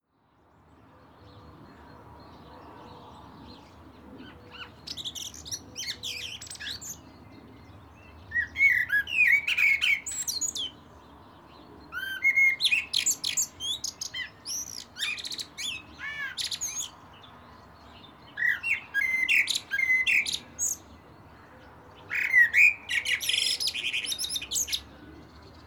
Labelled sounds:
Common Blackbird (Turdus merula)
- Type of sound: song
- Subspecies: merula
- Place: Hochdorf / Enz, Baden-Württemberg, Germany
- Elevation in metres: 360
- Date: 2022-03-16 06:58